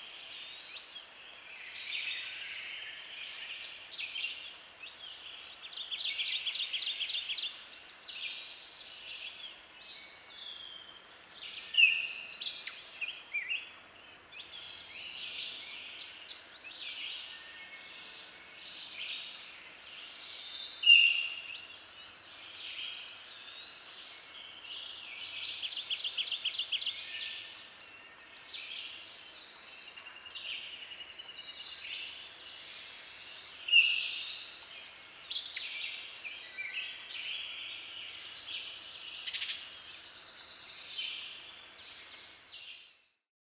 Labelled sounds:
Baltimore Oriole (Icterus galbula)
- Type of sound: call